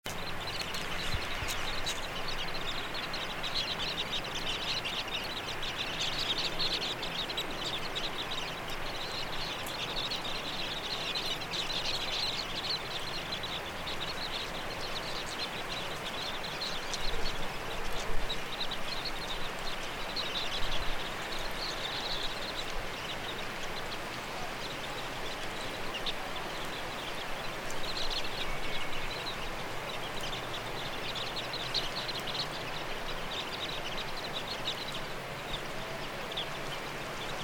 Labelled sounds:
Western Sandpiper (Calidris mauri)
- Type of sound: call
- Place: Witty's Lagoon, Metchosin, Vancouver Island, BC, Canada
- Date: 2012-09-08 14:56
- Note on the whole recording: flock of 65 juvs Recorded on a Marantz PMD661 recorder using a Sennheiser ME66 microphone